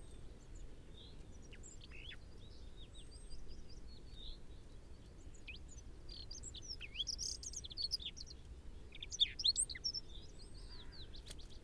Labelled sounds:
Dunnock (Prunella modularis)